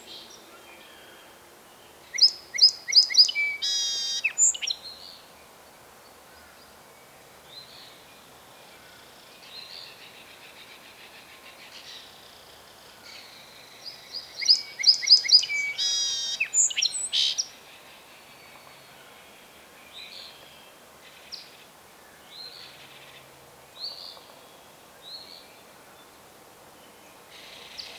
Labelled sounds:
Song Sparrow (Melospiza melodia)
- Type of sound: song